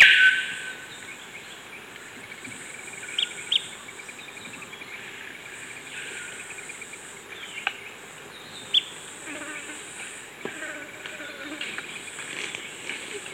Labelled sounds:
Screaming Piha (Lipaugus vociferans)
- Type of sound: song